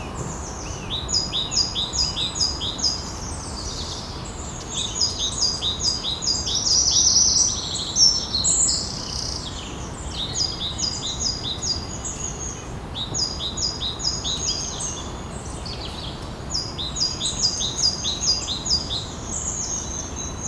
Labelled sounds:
Great Tit (Parus major)
- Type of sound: song
- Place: Vila Real, Vila Real, Portugal
- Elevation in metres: 500
- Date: 2017-02-23 09:00